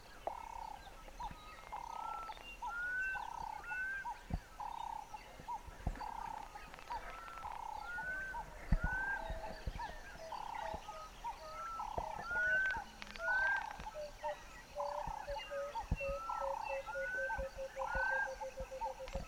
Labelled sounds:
Black Cuckoo (Cuculus clamosus)
- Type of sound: song
- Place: Bruce-Miller Farm, Choma, Southern, Zambia
- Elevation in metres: 1200
- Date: 2014-01-10 15:30
- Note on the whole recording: The bird starts of singing a 4-note variant of the song. Transitions to the 3-note variant from 39 seconds into recording